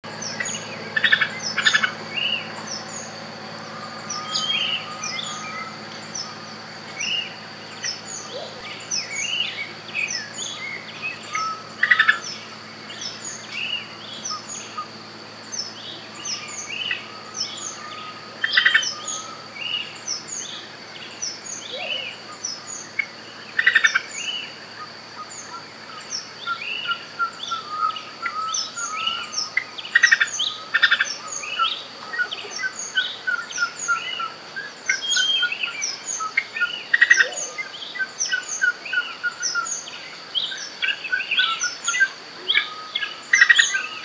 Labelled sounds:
Rusty-fronted Tody-Flycatcher (Poecilotriccus latirostris)
- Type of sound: song
- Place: Britânia, Goiás, Brazil
- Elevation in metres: 280
- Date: 2018-08-25 6:19